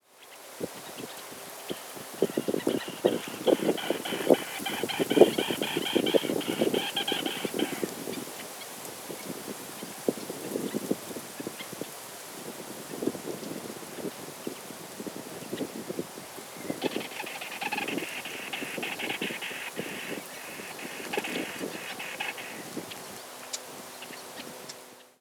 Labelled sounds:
Black Rail (Laterallus jamaicensis)
- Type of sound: call
- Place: American Canyon Wetlands, Napa County, California, United States
- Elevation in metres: 0
- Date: 2023-08-25 10:00